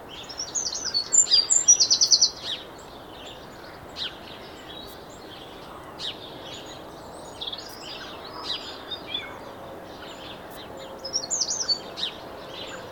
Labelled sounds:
Eurasian Wren (Troglodytes troglodytes)
- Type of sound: subsong